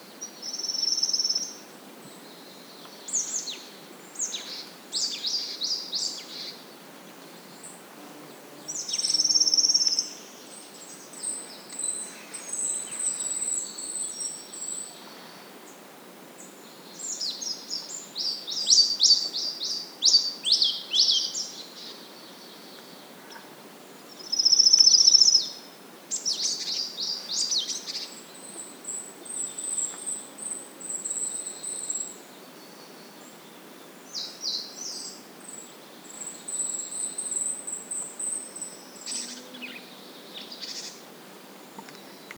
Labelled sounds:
Marsh Tit (Poecile palustris)
- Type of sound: call
- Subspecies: brevirostris
- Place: Maoershan (nr Forest Research Station), Heilongjiang Province, China
- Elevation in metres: 360
- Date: 2012-07-13 08:00
- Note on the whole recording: This bird was not seen and I am not 100% sure of the ID. However, some of the calls on this track are very similar to other calls recorded from birds that were certainly Marsh Tits. It was in one of the areas where Marsh Tits were seen on several occasions